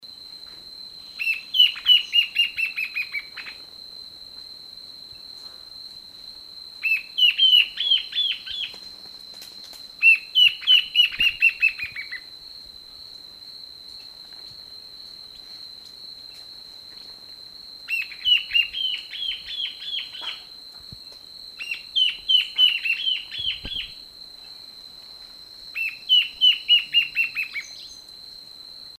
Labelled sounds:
Parker's Antbird (Cercomacroides parkeri)
- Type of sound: song
- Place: Colombia RNA Arrierito Antioqueño, Anorí, Antioquia, Colombia
- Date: 2009-02-10 7:00